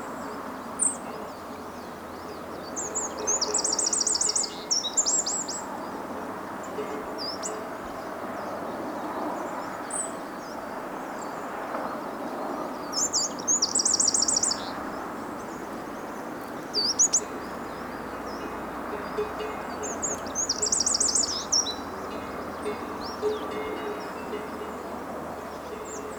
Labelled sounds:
Eurasian Wren (Troglodytes troglodytes)
- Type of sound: song